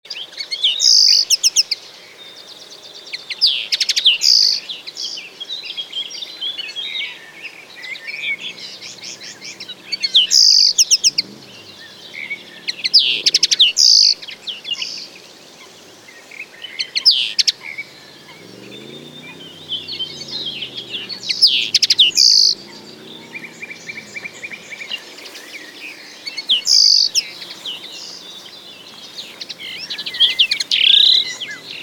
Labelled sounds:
Common Linnet (Linaria cannabina)
- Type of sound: song
- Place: Laakse Strand, Zeewolde, Netherlands
- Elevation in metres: 0
- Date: 2009-05-23 10:00